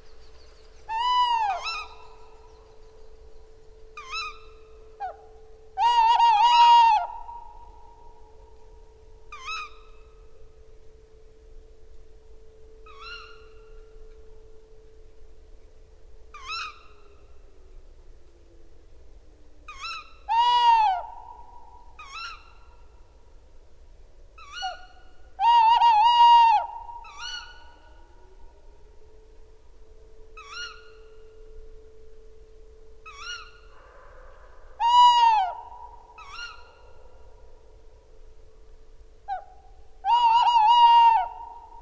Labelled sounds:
Tawny Owl (Strix aluco)